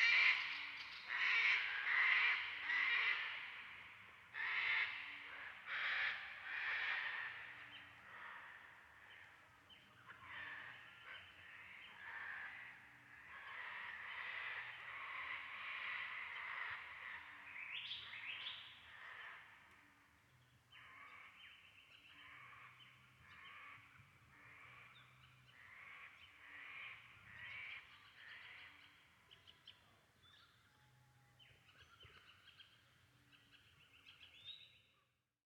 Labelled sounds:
Sulphur-crested Cockatoo (Cacatua galerita)
- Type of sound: call